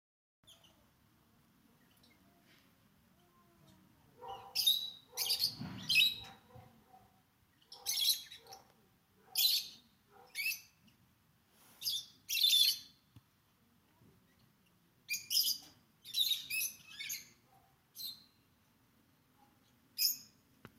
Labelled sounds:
Rosy-faced Lovebird (Agapornis roseicollis)
- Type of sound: call
- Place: Via Perelli - Chiesa (near Arezzo), Provincia di Arezzo, Toscana, Italy
- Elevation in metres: 280
- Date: 2022-01-01 13:30